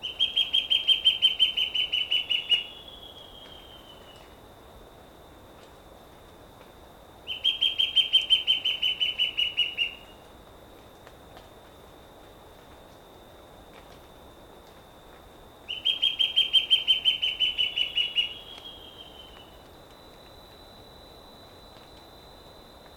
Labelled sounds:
Western Fire-eye (Pyriglena maura)